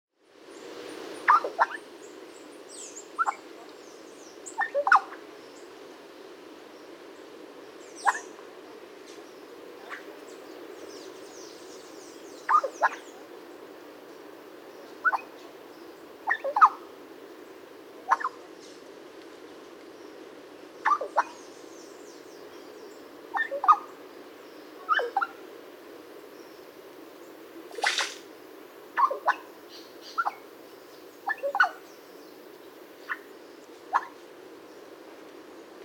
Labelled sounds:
Chestnut-headed Oropendola (Psarocolius wagleri)
- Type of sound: call